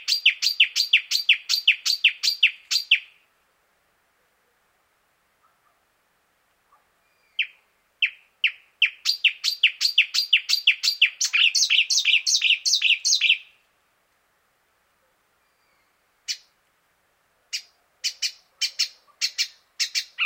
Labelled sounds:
Marsh Warbler (Acrocephalus palustris)
- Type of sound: song